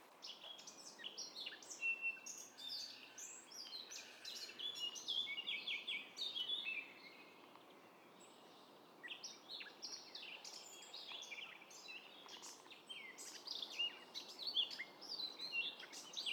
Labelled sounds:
Eurasian Blackcap (Sylvia atricapilla)
- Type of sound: song
- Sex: male
- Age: adult
- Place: Brumunddal, Langodden, Furnesfjorden, Norway
- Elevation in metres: 120
- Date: 2023-07-21 10:23
- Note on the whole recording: Recorded in a hotspot area with many blackcaps and other species, making their singing more advanced and varied